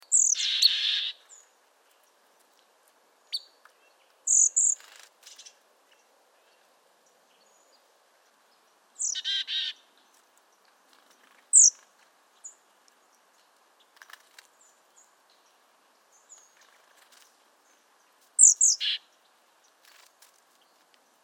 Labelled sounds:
Mexican Chickadee (Poecile sclateri)
- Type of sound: call
- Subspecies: eidos
- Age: adult
- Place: Crest Trail, Chiricahua Mountains, United States
- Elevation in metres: 2600
- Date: 2020-08-25 10:37
- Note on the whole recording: interval altered at 0:09